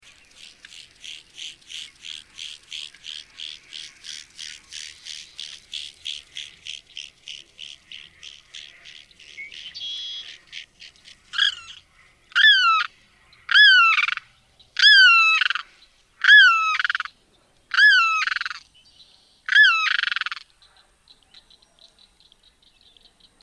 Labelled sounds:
Limpkin (Aramus guarauna)
- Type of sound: call
- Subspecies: pictus
- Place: Chapel Trail Nature Preserve, Pembroke Pines, Broward Co., Florida, United States
- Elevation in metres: 8
- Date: 2012-05-19 11:20
- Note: natural vocalization; calls (or song?) from a bird in flight, with quiet but noticeable winnowing sounds made by the wings in flight